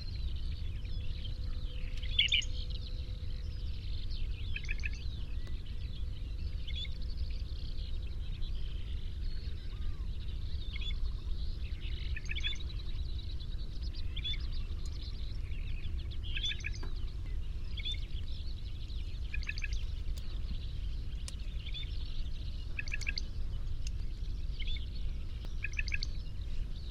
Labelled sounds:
Iberian Grey Shrike (Lanius meridionalis)
- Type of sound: song